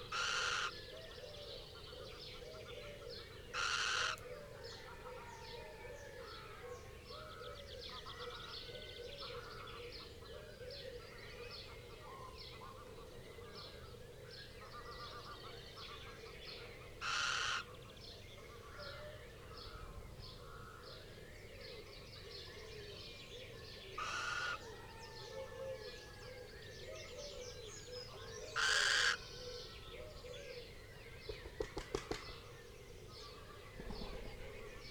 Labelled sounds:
Little Owl (Athene noctua)
- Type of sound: call